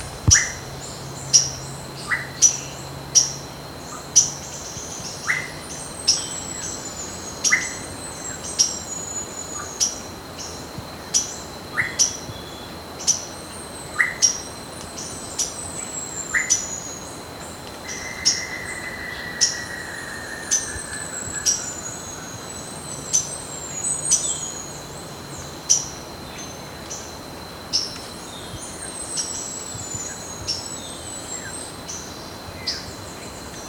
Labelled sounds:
Grey-throated Leaftosser (Sclerurus albigularis)